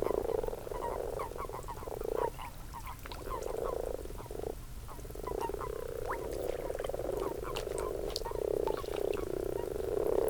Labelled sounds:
Common Frog (Rana temporaria)
- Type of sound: advertisement call